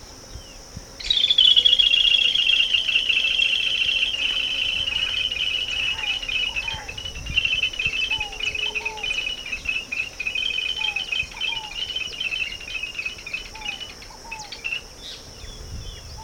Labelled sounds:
Rufous-sided Crake (Laterallus melanophaius)
- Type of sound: song
- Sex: male
- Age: adult
- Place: Firminópolis, Goiás, Brazil
- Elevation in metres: 600
- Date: 2020-01-05 08:30
- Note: Área fechada com vegetação aquática de papirus e taboas. Nascente do Corrego Pai Filipe - Pos chuva - Individuos respondedno ao play back da saracura-do-capim